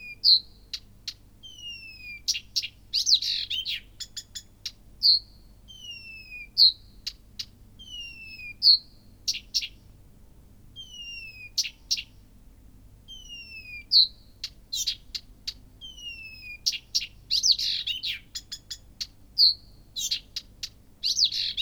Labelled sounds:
Blyth's Reed Warbler (Acrocephalus dumetorum)